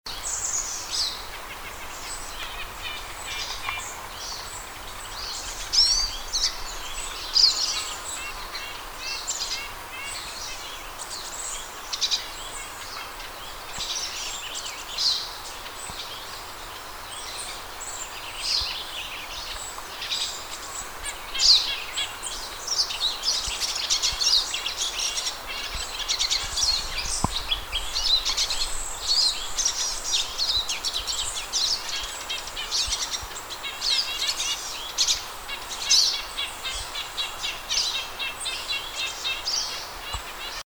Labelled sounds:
Pine Siskin (Spinus pinus)
- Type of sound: call, song
- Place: Rocky Point Bird Observatory, Metchosin, Vancouver Island, BC, Canada
- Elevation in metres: 10
- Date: 2012-08-06 12:02